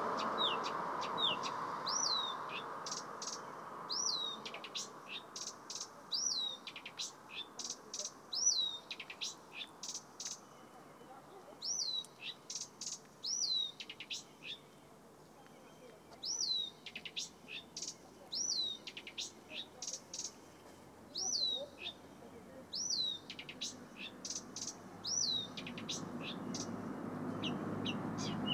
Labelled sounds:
Blyth's Reed Warbler (Acrocephalus dumetorum)
- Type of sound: song